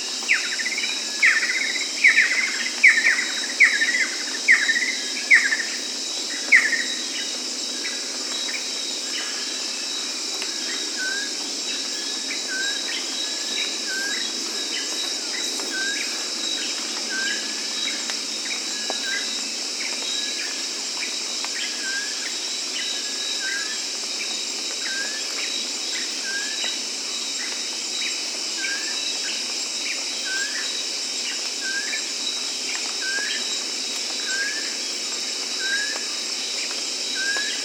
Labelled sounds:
Rufous-collared Kingfisher (Actenoides concretus)